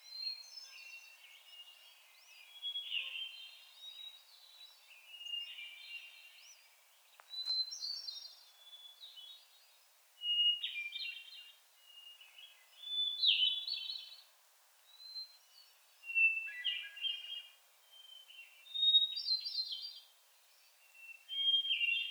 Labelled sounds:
Hermit Thrush (Catharus guttatus)